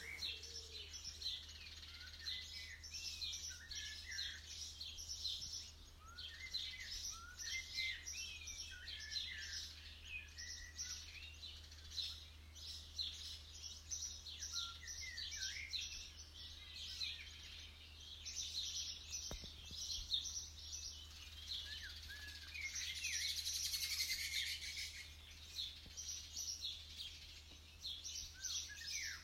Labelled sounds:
Common Blackbird (Turdus merula)
- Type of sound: song
- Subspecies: azorensis
- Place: Terceira Island, Açores, Portugal
- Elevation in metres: 80
- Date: 2019-07-14 07:45